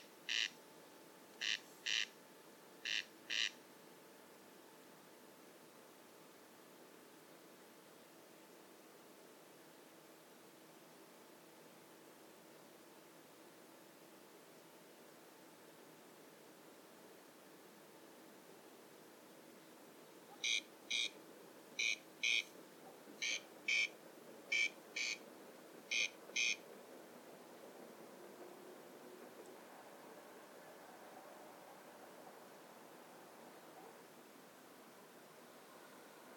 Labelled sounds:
Corn Crake (Crex crex)
- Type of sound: song